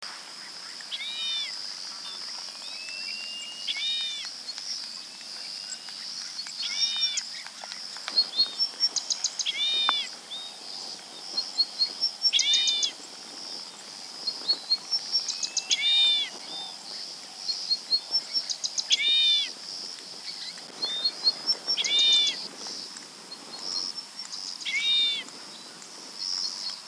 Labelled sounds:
Cape Longclaw (Macronyx capensis)
- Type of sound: song
- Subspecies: colletti
- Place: Benfontijn Gamereserve, Lejweleputswa, Free State, South Africa
- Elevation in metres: 1200
- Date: 2013-01-18